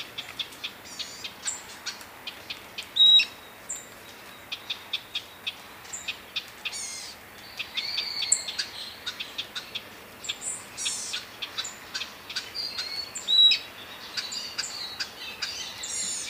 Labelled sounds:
Northern Beardless Tyrannulet (Camptostoma imberbe)
- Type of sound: call